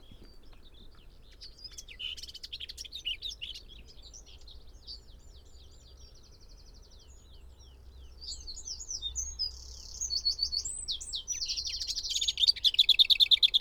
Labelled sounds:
Lesser Whitethroat (Curruca curruca)
- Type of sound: song, subsong
- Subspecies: curruca
- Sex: male
- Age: adult
- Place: Ryedale District, (near Helperthorpe), North Yorkshire, England, United Kingdom
- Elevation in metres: 100
- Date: 2022-04-29 06:59